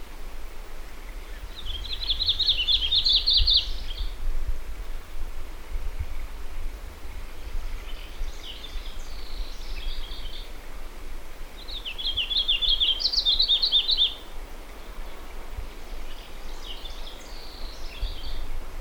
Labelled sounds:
Painted Whitestart (Myioborus pictus)
- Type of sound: song